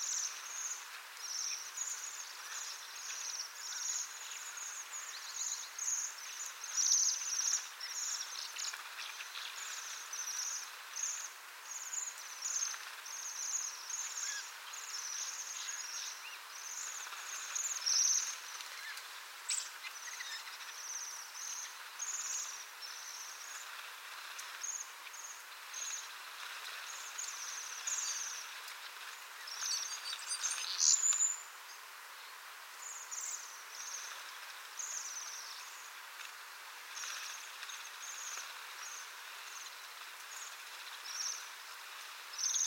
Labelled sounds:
Bohemian Waxwing (Bombycilla garrulus)